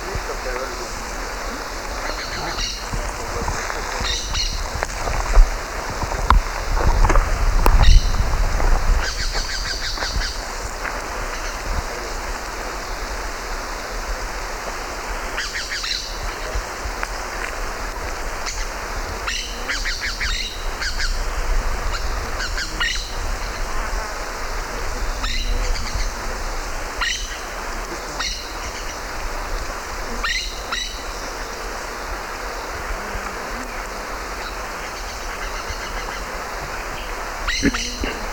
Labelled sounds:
Grey-cheeked Parakeet (Brotogeris pyrrhoptera)
- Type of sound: call